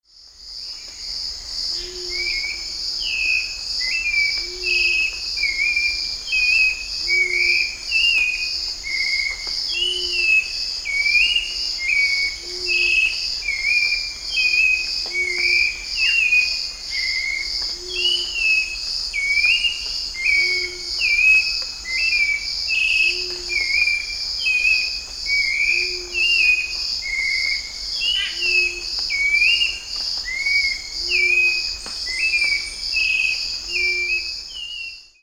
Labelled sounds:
Dagua Thrush (Turdus daguae)
- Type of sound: song
- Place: Esmeraldas: Corriente Grande, Río Chimbagal, Ecuador
- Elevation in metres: 90
- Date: 2001-03-14